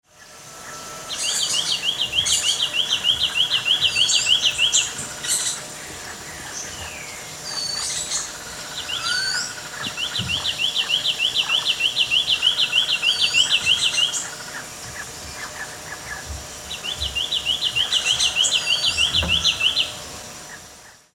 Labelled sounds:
Olivaceous Greenlet (Hylophilus olivaceus)
- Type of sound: song
- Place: Napo: km 44 Narupa-Coca road, Ecuador
- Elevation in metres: 1150
- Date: 1995-12-10